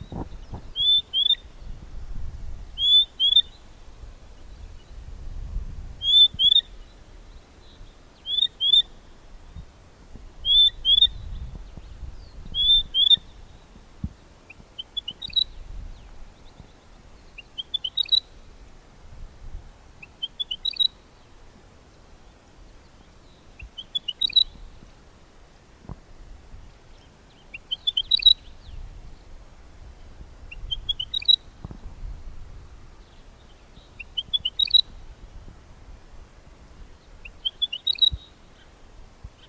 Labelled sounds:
Large-billed Lark (Galerida magnirostris)